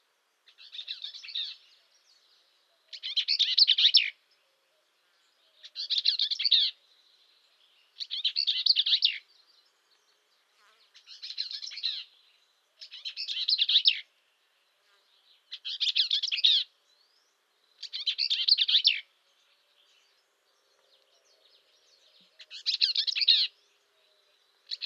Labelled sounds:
Bell's Vireo (Vireo bellii)
- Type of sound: song